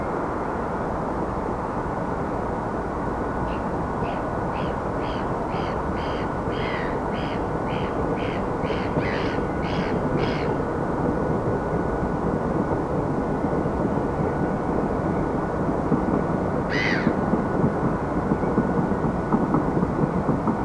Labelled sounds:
Black-headed Gull (Chroicocephalus ridibundus)
- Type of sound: nocturnal flight call
- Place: Mouroux, Seine-et-Marne, Île-de-France, France
- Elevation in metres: 140
- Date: 2024-03-25 04:00